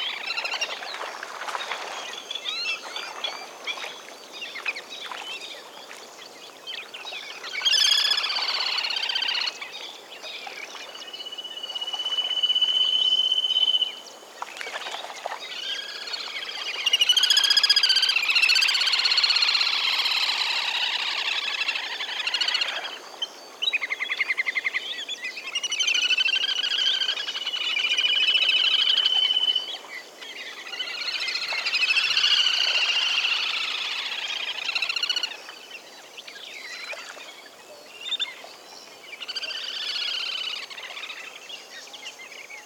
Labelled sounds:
Little Grebe (Tachybaptus ruficollis)
- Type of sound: song